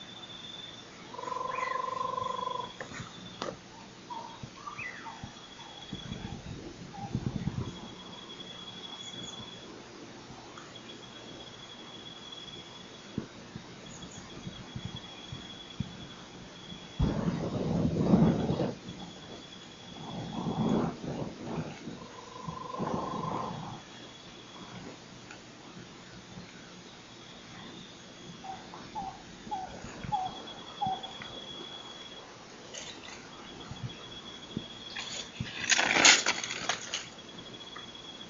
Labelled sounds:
West Peruvian Screech Owl (Megascops roboratus)
- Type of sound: song